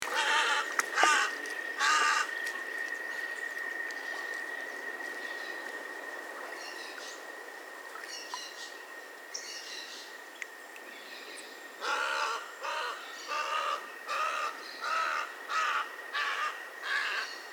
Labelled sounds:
Tricolored Heron (Egretta tricolor)
- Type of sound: call
- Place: Rio Guanabano, Chiriqui Province, Panama
- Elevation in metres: 0
- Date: 2009-03-22 17:40